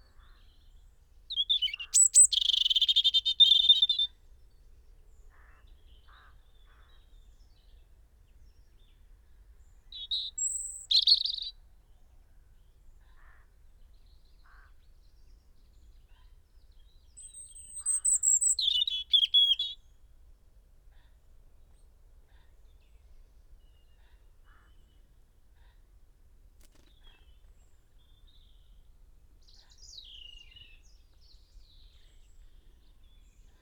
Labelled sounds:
European Robin (Erithacus rubecula)
- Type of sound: song